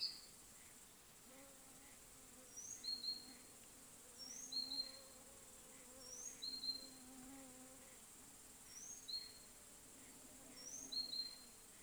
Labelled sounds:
Blyth's Reed Warbler (Acrocephalus dumetorum)
- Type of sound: song